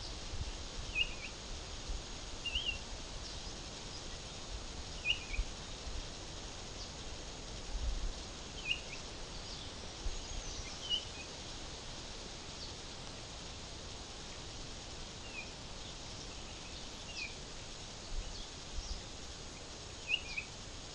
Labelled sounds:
Yellow Oriole (Icterus nigrogularis)
- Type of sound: song